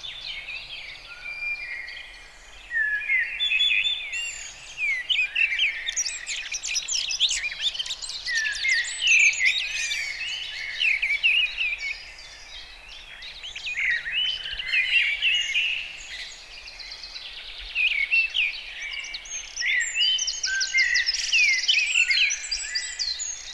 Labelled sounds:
Mistle Thrush (Turdus viscivorus)
- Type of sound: call